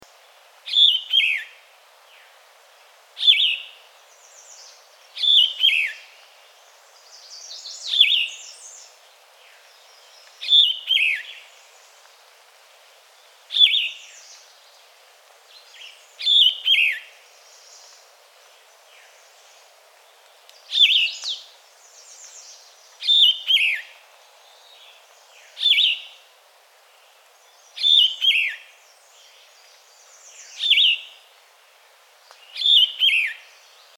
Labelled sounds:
Yellow-throated Vireo (Vireo flavifrons)
- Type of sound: song
- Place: Tamarac NWR, Becker Co., Minnesota, United States
- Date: 2007-06-14 08:25
- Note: '3-8, 38' song